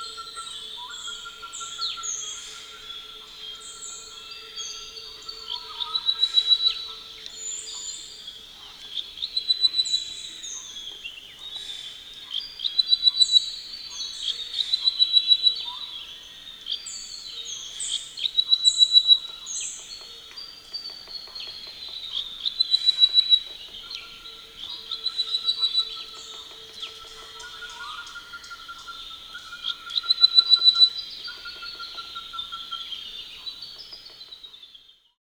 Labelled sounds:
Ituri Batis (Batis ituriensis)
- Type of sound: song